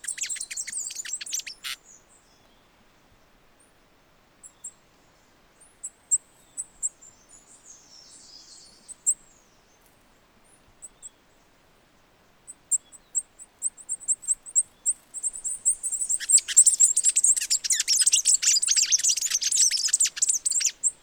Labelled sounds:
Black-headed Hemispingus (Pseudospingus verticalis)
- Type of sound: song